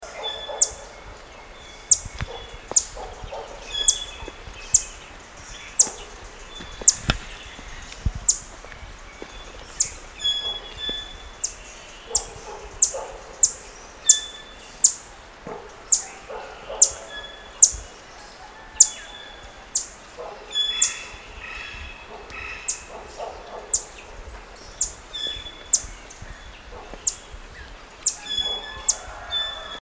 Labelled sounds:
American Redstart (Setophaga ruticilla)
- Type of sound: call
- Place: Soroa, Artemisa, Cuba
- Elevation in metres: 220
- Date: 2018-01-07 07:40